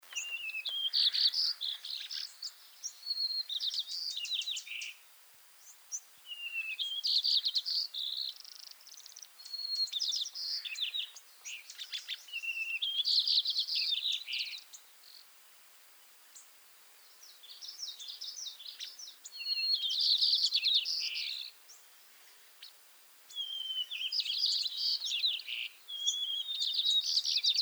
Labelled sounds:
White-crowned Sparrow (Zonotrichia leucophrys)
- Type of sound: song
- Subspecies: gambelii
- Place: San Bernardino National Wildlife Refuge, Cochise County, Arizona, United States
- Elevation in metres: 1100
- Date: 2011-05-04 09:11
- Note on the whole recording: chorus of migrant birds